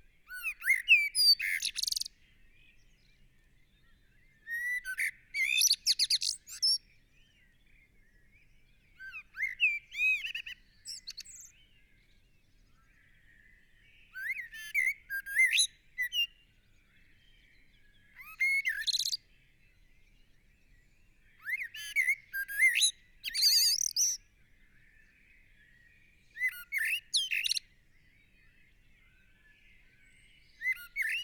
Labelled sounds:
Common Blackbird (Turdus merula)
- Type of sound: song